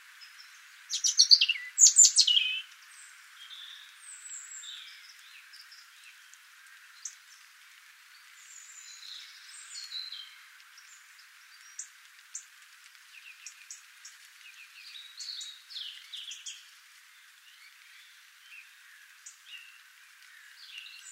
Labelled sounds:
European Robin (Erithacus rubecula)
- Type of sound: song